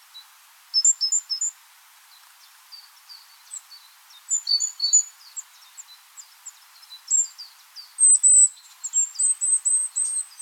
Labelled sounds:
Great Tit (Parus major)
- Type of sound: alarm call